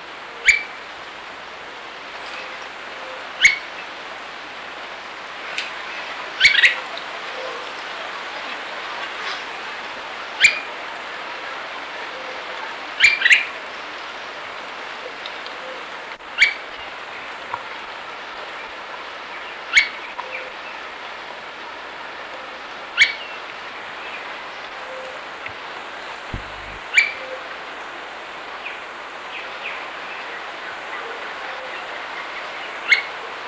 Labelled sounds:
Brown-crested Flycatcher (Myiarchus tyrannulus)
- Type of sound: call